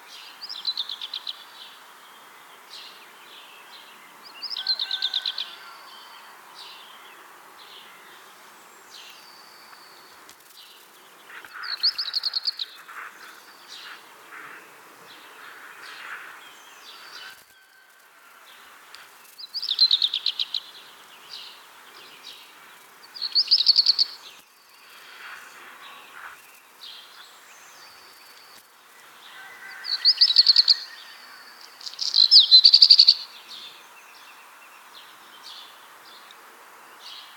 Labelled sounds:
Black Redstart (Phoenicurus ochruros)
- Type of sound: song